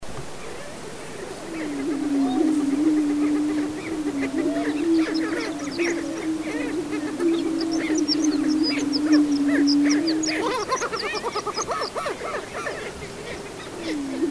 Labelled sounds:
Greater Prairie Chicken (Tympanuchus cupido)
- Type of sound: call, song
- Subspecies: pinnatus
- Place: Bledsoe Ranch, Wrey, Colorado, United States
- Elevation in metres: 600
- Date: 2010-04-23
- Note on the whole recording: About 20 birds on the Bledsoe Lek, great collection of noises these guys make